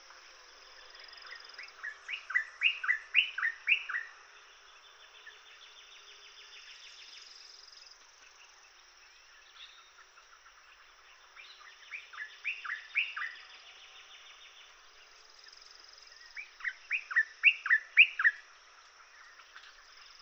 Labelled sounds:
Sclater's Wren (Campylorhynchus humilis)
- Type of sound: song
- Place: Benito Juarez Park (near San Pedro Huamelula), San Pedro Huamelula, Oaxaca, Mexico
- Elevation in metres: 80
- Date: 2013-07-31 14:51